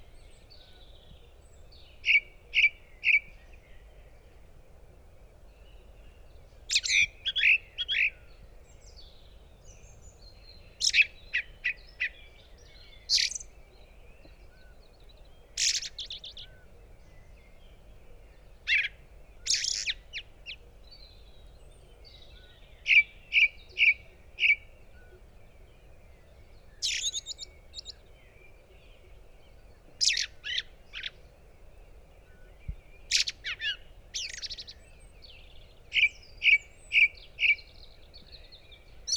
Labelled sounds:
Ring Ouzel (Turdus torquatus)
- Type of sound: song